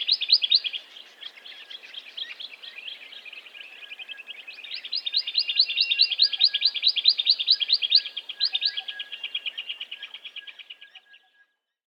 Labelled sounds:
White-winged Triller (Lalage tricolor)
- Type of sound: song